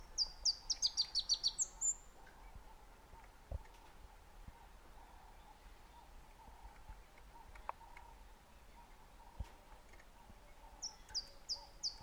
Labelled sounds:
Shelley's Sunbird (Cinnyris shelleyi)
- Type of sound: song
- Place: near Choma, Zambia
- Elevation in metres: 1400
- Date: 2014-02-27 7:30